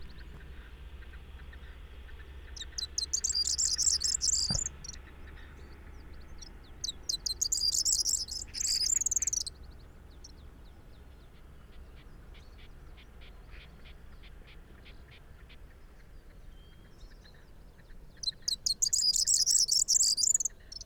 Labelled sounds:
Corn Bunting (Emberiza calandra)
- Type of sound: song
- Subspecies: calandra
- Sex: male
- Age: adult
- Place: Ryedale District (near West Lutton), North Yorkshire, England, United Kingdom
- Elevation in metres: 100
- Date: 2022-03-23 06:56
- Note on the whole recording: Corn bunting ... song ... not edited ... background noise